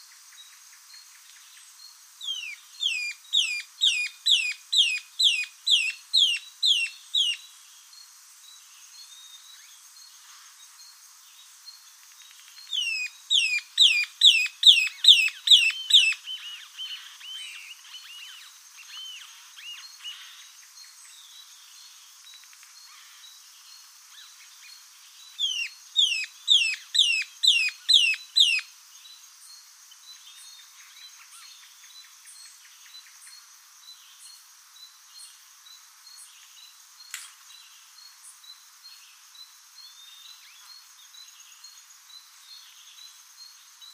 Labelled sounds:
Rufous Gnateater (Conopophaga lineata)
- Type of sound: song
- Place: Carmo road, Rio de Janeiro, Brazil
- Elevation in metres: 320
- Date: 2015-11-24 12:30